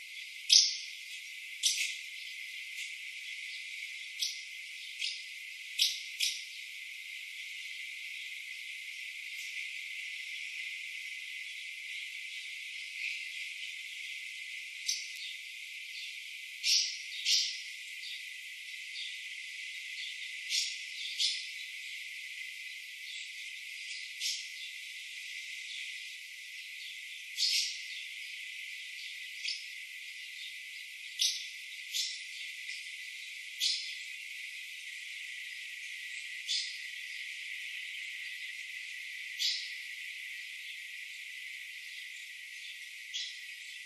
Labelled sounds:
Common House Martin (Delichon urbicum)